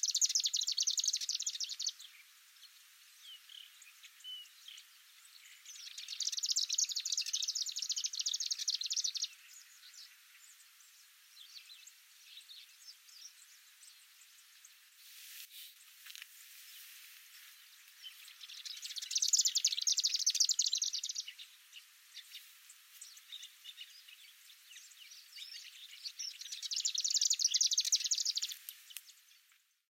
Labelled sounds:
Marsh Grassbird (Helopsaltes pryeri)
- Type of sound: song